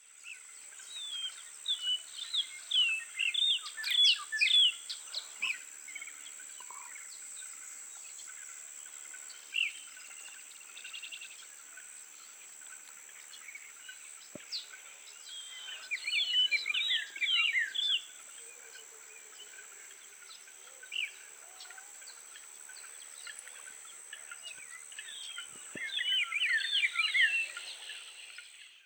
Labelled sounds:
White-browed Robin-Chat (Cossypha heuglini)
- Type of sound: song
- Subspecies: heuglini
- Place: Réserve de la Rusizi, Burundi
- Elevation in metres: 800
- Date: 2020-02-02 09:45